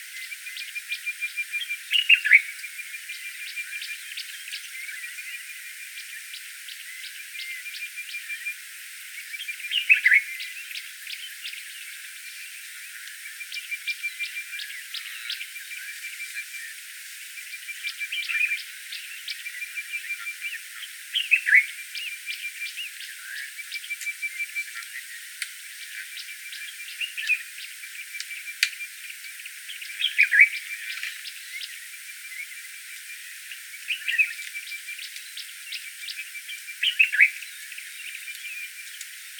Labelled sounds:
Orange-breasted Bushshrike (Chlorophoneus sulfureopectus)
- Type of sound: song
- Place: Arusha Region, Tanzania
- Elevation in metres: 950
- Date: 2018-06-09 13:30